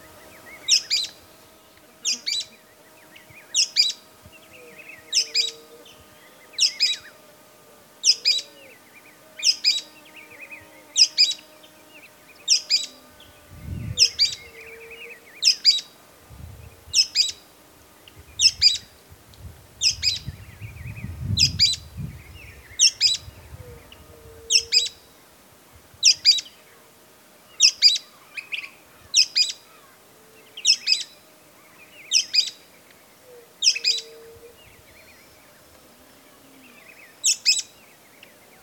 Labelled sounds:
Sooty-fronted Spinetail (Synallaxis frontalis)
- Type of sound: song
- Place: Filadelfia, Boquerón, Paraguay
- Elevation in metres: 150
- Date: 2014-09-20 07:30